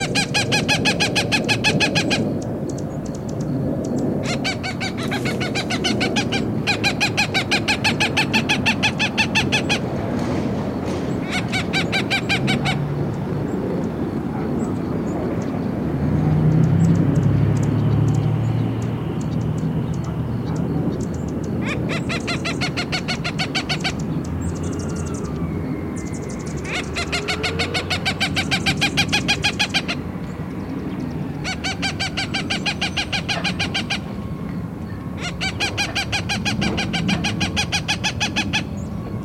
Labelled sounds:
Cooper's Hawk (Accipiter cooperii)
- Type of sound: alarm call
- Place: East Loma Alta Drive, Altadena, Los Angeles County, California, United States
- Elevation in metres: 460
- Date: 2017-09-28 08:28
- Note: Recorded in a suburban neighborhood as the hawk was mobbing a great horned owl. My voice and a recycling truck are also audible. Equipment: Sony PCM-M10 recorder and a Sennheiser ME67 microphone. Edits: normalized to -3 dB